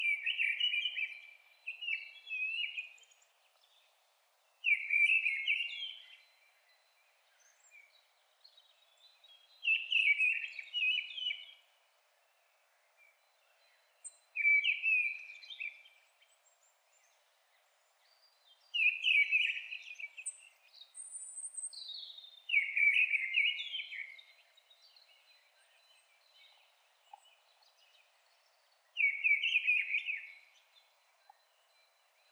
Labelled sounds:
Mistle Thrush (Turdus viscivorus)
- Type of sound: song
- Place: Oder-Spree (near Storkow (Mark)), Brandenburg, Germany
- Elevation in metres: 40
- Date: 2020-03-19 05:32